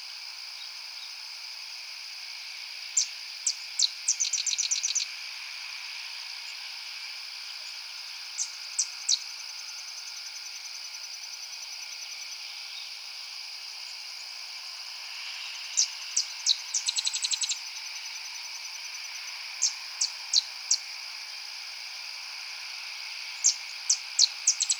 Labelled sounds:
Sedge Wren (Cistothorus stellaris)
- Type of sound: song